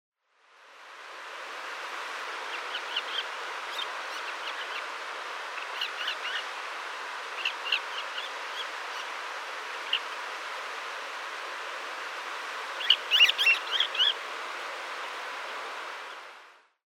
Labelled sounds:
Surfbird (Calidris virgata)
- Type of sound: call
- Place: north jetty, Mission Beach, San Diego County, California, United States
- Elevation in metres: 0
- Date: 2013-04-01 08:31